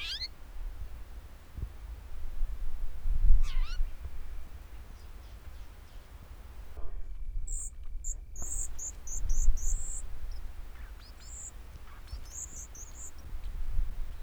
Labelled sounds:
Spotted Towhee (Pipilo maculatus)
- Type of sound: call